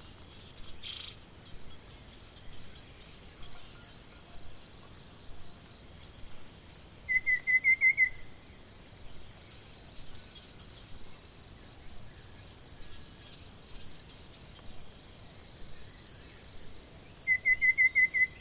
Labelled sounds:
Buff-chested Babbler (Cyanoderma ambiguum)
- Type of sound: song